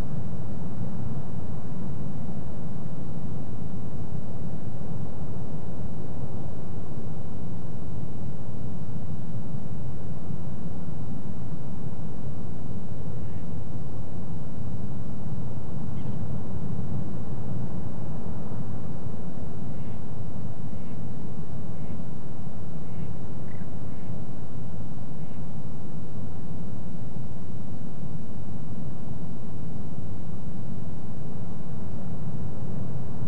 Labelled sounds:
Mallard (Anas platyrhynchos)
- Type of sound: nocturnal flight call